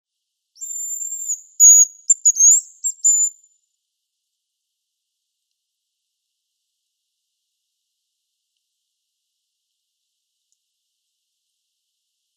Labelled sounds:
Hazel Grouse (Tetrastes bonasia)
- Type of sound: song
- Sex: male
- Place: Gmina Dębowa Kłoda (near Siedliki), parczewski, lubelskie, Poland
- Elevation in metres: 160
- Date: 2018-02-24 15:00
- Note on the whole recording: Location not exact